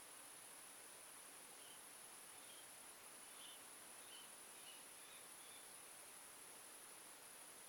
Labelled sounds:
Tawny Owl (Strix aluco)
- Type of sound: call
- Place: Wilhelminaoord, Westerveld, Drenthe, Netherlands
- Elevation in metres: 10
- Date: 2022-08-14 22:34